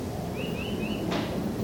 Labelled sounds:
Red Knot (Calidris canutus)
- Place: Arrondissement de Molsheim (near Marlenheim), Bas-Rhin, Grand Est, France
- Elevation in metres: 200
- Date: 2022-09-01 00:30